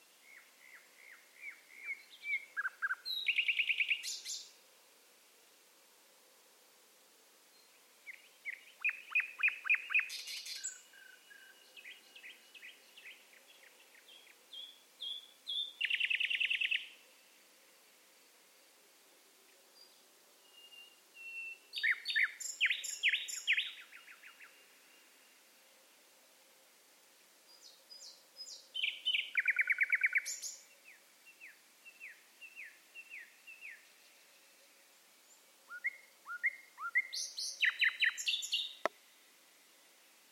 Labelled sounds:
Common Nightingale (Luscinia megarhynchos)
- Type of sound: song